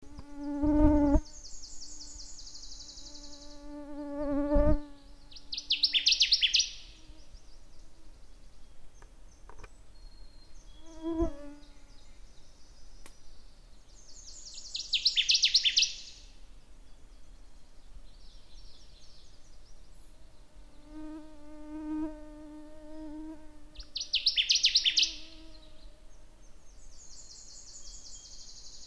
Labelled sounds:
Connecticut Warbler (Oporornis agilis)
- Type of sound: song
- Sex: male
- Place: McDavitt Bog, St. Louis Co., Minnesota, United States
- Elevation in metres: 400
- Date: 2014-06-05 09:30
- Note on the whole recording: Raw recording. Singing male 40 feet up in a black spruce. Recordist was directly underneath. Weather - clear, no wind. There were some mosquitos